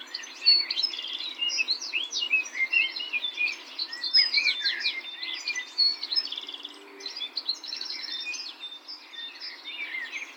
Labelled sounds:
European Goldfinch (Carduelis carduelis)